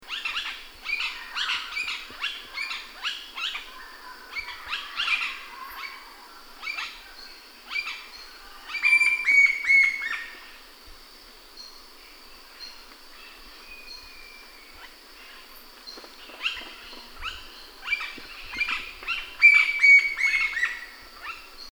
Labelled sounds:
Cream-colored Woodpecker (Celeus flavus)
- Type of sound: call, song
- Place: Salto Apiacás, Alta Floresta, MT, Brazil
- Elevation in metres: 220
- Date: 2017-09-22 07:30